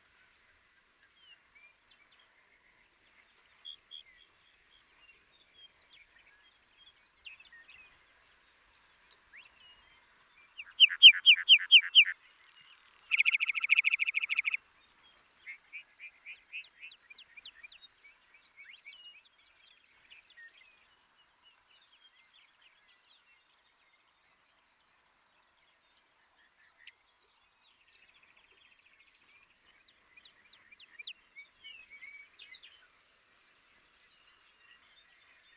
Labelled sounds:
Lark Bunting (Calamospiza melanocorys)
- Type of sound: song